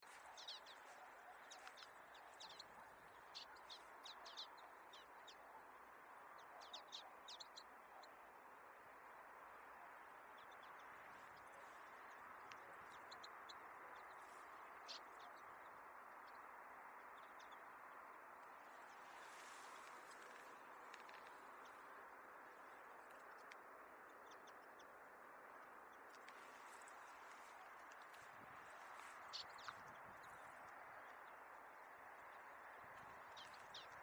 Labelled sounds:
Common Waxbill (Estrilda astrild)
- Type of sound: call
- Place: Praia Norte, Viana do Castelo, Portugal
- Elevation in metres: 0
- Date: 2019-02-03 18:04